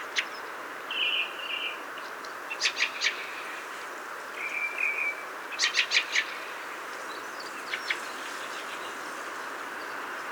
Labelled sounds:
Ring Ouzel (Turdus torquatus)
- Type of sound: song